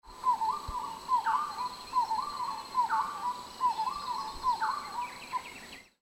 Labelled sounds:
Spotted Wood Quail (Odontophorus guttatus)
- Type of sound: song
- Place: Reserva de Vida Silvestre El Armado, Olancho, Honduras
- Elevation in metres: 1900
- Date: 2013-05-08 14:00